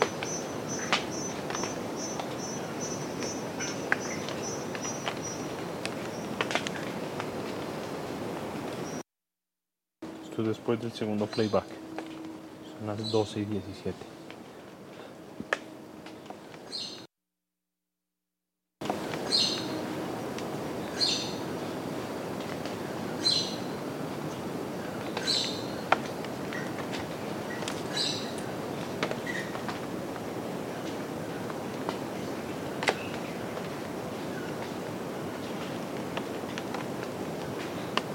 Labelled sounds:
Red-bellied Grackle (Hypopyrrhus pyrohypogaster)